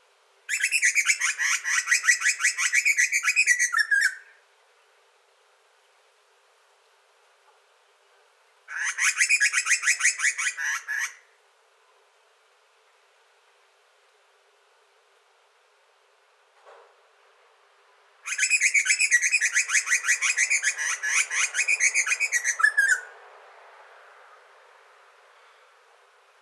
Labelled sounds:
Grey Butcherbird (Cracticus torquatus)